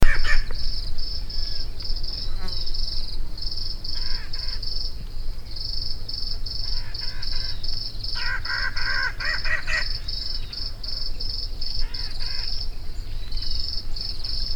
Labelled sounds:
Sickle-billed Vanga (Falculea palliata)
- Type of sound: call
- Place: Amoronjia-Orangéa, Diana, Antsiranana Province, Madagascar
- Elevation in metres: 80
- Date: 2021-02-27 15:45